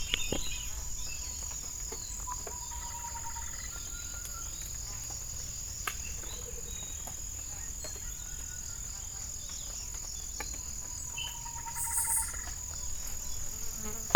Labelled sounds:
Grey-hooded Babbler (Cyanoderma bicolor)
- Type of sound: masl approx call
- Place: Jalan Mungkom, Brunei
- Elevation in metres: 50
- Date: 2019-03-25 07:00